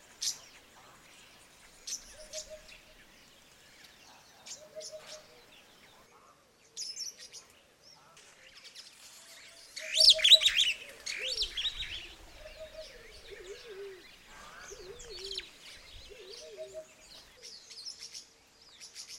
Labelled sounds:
Black-winged Lovebird (Agapornis taranta)